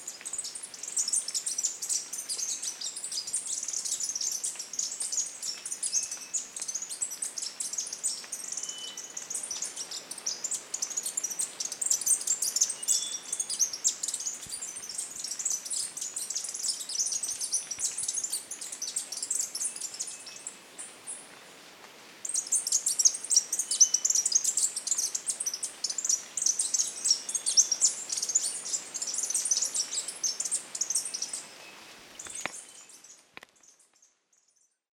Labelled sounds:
Black-eared Warbler (Basileuterus melanotis)
- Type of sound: song